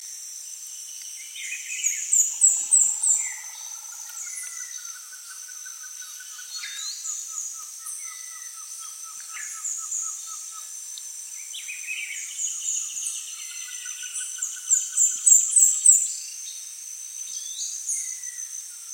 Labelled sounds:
Speckled Spinetail (Cranioleuca gutturata)
- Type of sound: song
- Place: Montsinéry-Tonnegrande, Rivière des Cascades, French Guiana
- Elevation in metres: 10
- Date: 2019-02-27 09:00